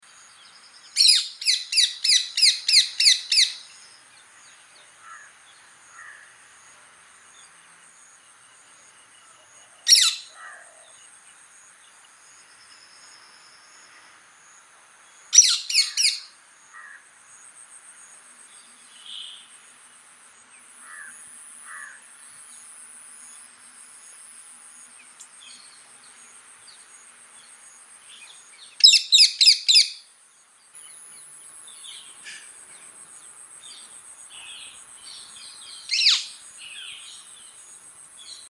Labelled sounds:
Rose-ringed Parakeet (Psittacula krameri)
- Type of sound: call
- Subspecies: manillensis
- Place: Udawalawe NP, Uva Province, Sri Lanka
- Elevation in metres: 120
- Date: 2014-12-22